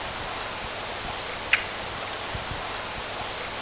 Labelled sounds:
Dark-sided Thrush (Zoothera marginata)
- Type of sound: call
- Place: Doi Inthanon National Park, Summit, Thailand
- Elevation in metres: 2500
- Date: 1986-01-26 11:20
- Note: One perched in tree in gully behind the pump station